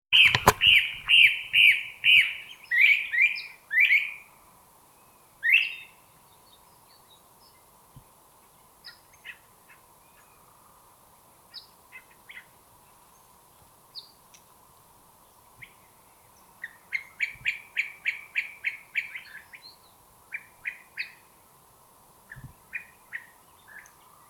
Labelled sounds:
Brown-crested Flycatcher (Myiarchus tyrannulus)
- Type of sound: call
- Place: Forest Rd. 42/Cave Creek upstream from SWRS, Chiricahua Mountains, Cochise County, Arizona, United States
- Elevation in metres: 1700
- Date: 2021-05-21 06:30
- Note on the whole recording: About 15m away in pine/oak/sycamore riparian woodland